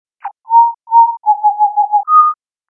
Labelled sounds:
Rufous-and-white Wren (Thryophilus rufalbus)
- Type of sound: song
- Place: Costa Rica Santa Rosa National Park, Costa Rica